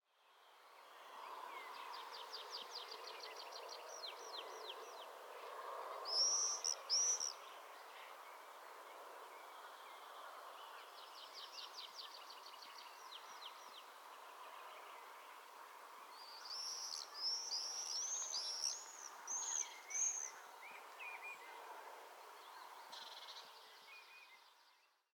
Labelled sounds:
Common Swift (Apus apus)
- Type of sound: call
- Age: adult
- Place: Sandemar, Sweden
- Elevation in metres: 10
- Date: 2022-05-29 10:30
- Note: Birds calling over meadow